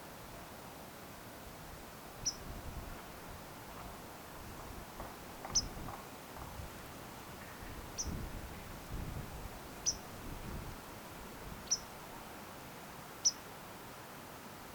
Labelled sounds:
Swamp Sparrow (Melospiza georgiana)
- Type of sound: call
- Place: Avalon High Dunes, Avalon, Cape May County, New Jersey, United States
- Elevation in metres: 0
- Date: 2017-01-19 14:55